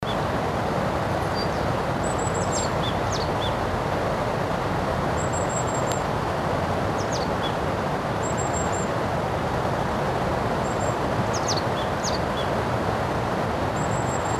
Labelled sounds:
Marsh Tit (Poecile palustris)
- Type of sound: song
- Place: Novyi Mizun', Dolyns'kyi district, Ivano-Frankivs'ka oblast, Ukraine
- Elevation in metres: 550
- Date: 2019-03-24 12:00